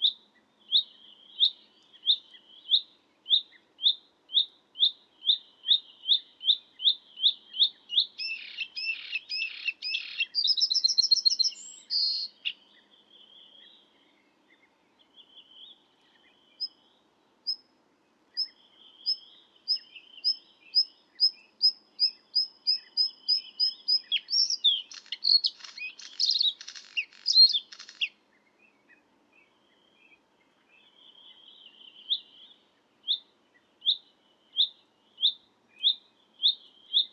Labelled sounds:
Bluethroat (Luscinia svecica)
- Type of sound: song